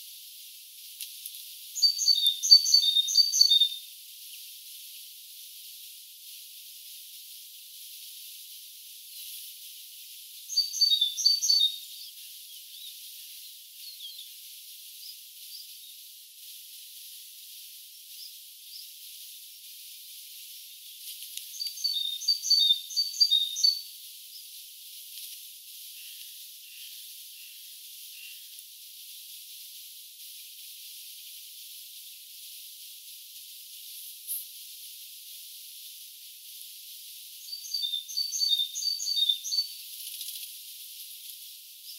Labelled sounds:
Great Tit (Parus major)
- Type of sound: song
- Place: Montardon, Pyrénées-Atlantiques, Aquitaine, France
- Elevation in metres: 200
- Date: 2024-01-01 11:00